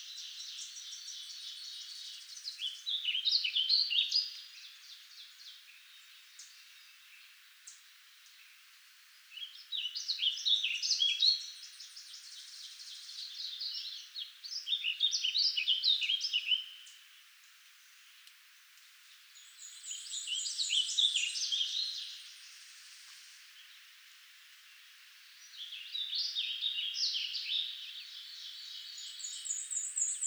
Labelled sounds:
Warbling Vireo (Vireo gilvus)
- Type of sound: song